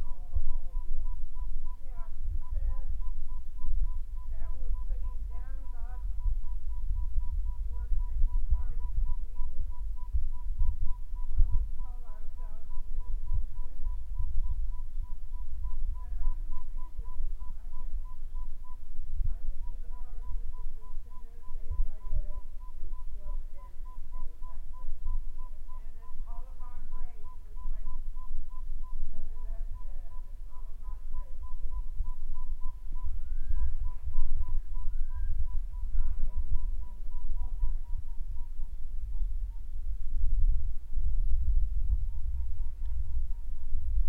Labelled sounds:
Northern Saw-whet Owl (Aegolius acadicus)